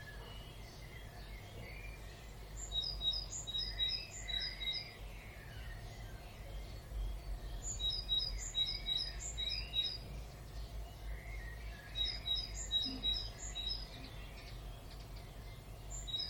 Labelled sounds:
Great Tit (Parus major)
- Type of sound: call, song
- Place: Region Hannover (near Uetze), Niedersachsen, Germany
- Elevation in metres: 60
- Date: 2021-06-01 05:30
- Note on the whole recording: Tascam DR-05X – recording not modified. Habitat: House gardens